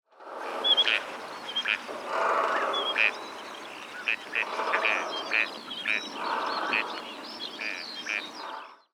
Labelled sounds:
Gadwall (Mareca strepera)
- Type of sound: flight call
- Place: Maldon District, Essex, England, United Kingdom
- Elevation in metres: 0
- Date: 2022-05-09 11:00